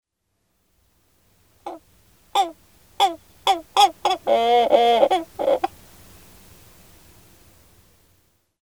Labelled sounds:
Christmas Shearwater (Puffinus nativitatis)
- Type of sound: call
- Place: Motu, Isla de Pascua-Easter Island, Chile
- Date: 2003-03-04